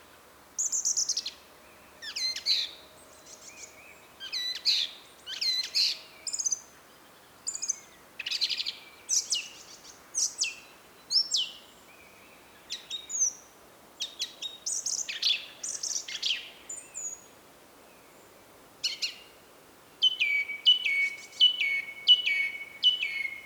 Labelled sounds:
Song Thrush (Turdus philomelos)
- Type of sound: song